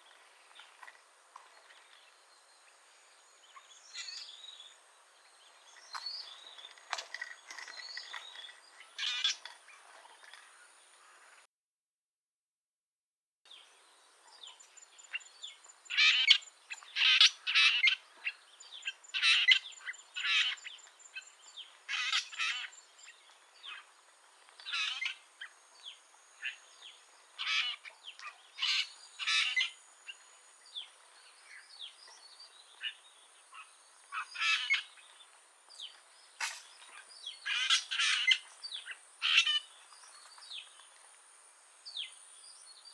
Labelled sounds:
Black Drongo (Dicrurus macrocercus)
- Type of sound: song